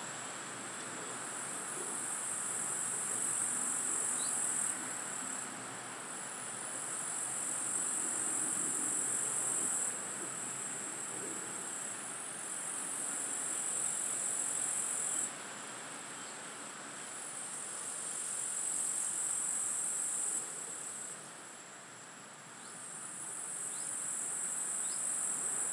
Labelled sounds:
Common Chiffchaff (Phylloscopus collybita)
- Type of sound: call